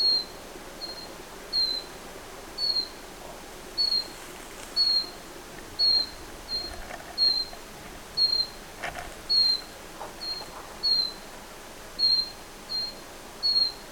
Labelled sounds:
Common Chiffchaff (Phylloscopus collybita)
- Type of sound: alarm call